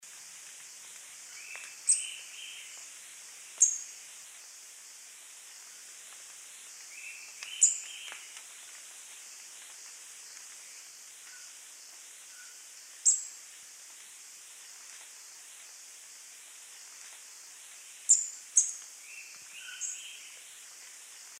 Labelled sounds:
White-browed Foliage-gleaner (Anabacerthia amaurotis)
- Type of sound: call
- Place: Rio Taquari, Parati, Rio de Janeiro, Brazil
- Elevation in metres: 1125
- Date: 1997-11-02 8:00
- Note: DCB 198-13